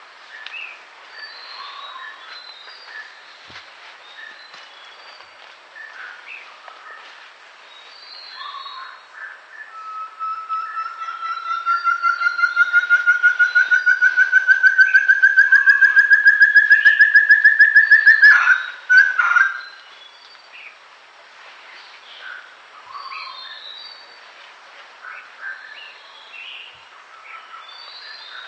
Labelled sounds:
Ferruginous Partridge (Caloperdix oculeus)
- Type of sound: song